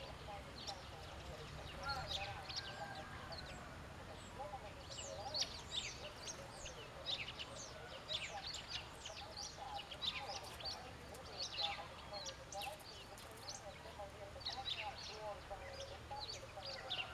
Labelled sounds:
Eurasian Tree Sparrow (Passer montanus)